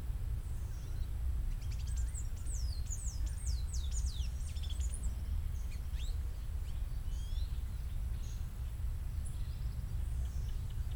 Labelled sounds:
Palm Tanager (Thraupis palmarum)
- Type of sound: song